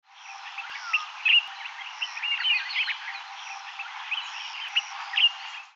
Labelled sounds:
Dark-capped Bulbul (Pycnonotus tricolor)
- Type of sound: call
- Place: Gwassi Hills, Kenya
- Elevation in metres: 2200
- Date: 2015-10-29 11:10
- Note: Previously misidentified as Kretschmer's Longbill